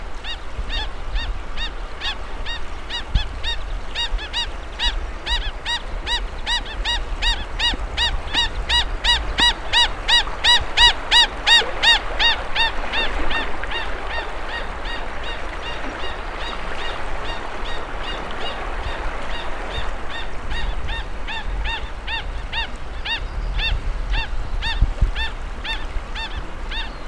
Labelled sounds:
Pied Stilt (Himantopus leucocephalus)
- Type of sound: alarm call
- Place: Omarama, Waitaki District, Canterbury, New Zealand
- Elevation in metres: 400
- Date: 2018-01-22 07:00
- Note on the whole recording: 2 ex